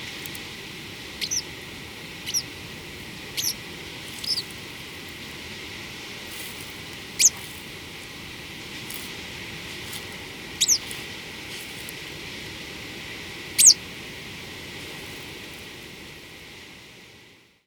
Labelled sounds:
Eastern Yellow Wagtail (Motacilla tschutschensis)